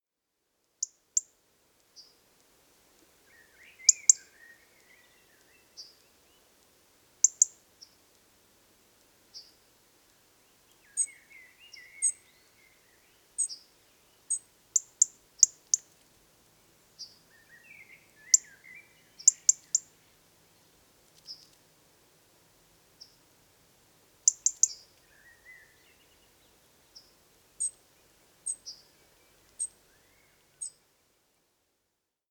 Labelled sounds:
European Robin (Erithacus rubecula)
- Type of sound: alarm call, call
- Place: Hammervatnet, Levanger, Nord-Trøndelag, Norway
- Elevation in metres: 30
- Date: 2015-05-15 19:00